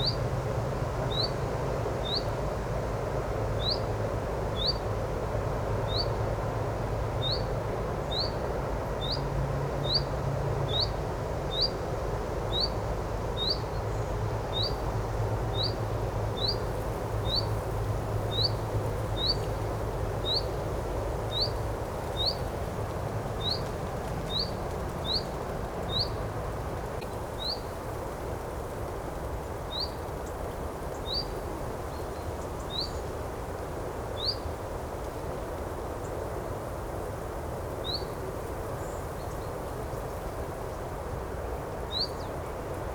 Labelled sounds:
Common Redstart (Phoenicurus phoenicurus)
- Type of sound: call